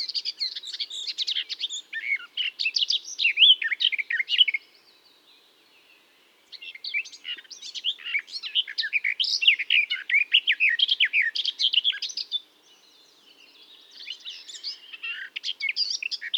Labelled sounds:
Garden Warbler (Sylvia borin)
- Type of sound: song